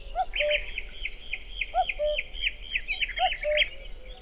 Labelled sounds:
Common Cuckoo (Cuculus canorus)
- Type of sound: song
- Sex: male
- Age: adult
- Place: La Verdiere, Var, Provence-Alpes-Côte d'Azur, France
- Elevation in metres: 500
- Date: 2020-04-27 08:00